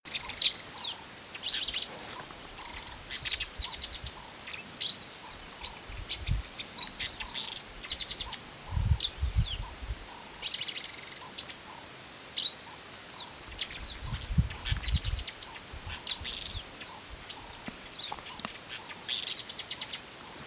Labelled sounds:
Karoo Scrub Robin (Cercotrichas coryphoeus)
- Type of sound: call, song
- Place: Grahamstown, Western District, Eastern Cape, South Africa
- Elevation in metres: 380
- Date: 2015-06-06 09:30